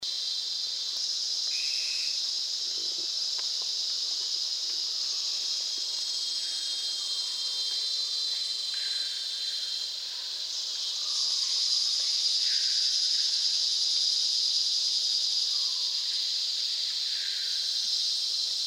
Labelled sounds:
Snethlage's Tody-Tyrant (Hemitriccus minor)
- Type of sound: song
- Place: 10km southeast of Borba, AM, Brazil
- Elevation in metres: 40
- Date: 2004-08-14 08:15
- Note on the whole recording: terra firme forest - single bird in low midstory, singing at long intervals - white below - yellow margins on tertials